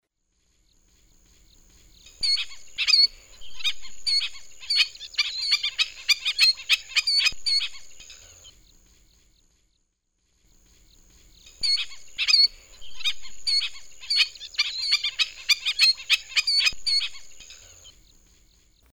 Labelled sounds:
Killdeer (Charadrius vociferus)
- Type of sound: call
- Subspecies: peruvianus
- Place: Guayas: "Ecuasal", near Salinas, Santa Elena Peninsula, Ecuador
- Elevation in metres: 10
- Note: Moore et al. 2013: Bird Sounds of Ecuador DVD From ground. Looped once